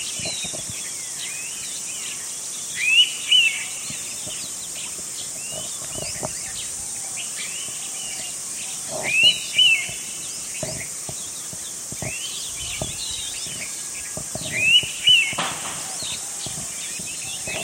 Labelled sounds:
Indian Pitta (Pitta brachyura)
- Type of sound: song
- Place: Kalavande, Chiplun, India
- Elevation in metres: 130
- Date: 2011-05-01 07:44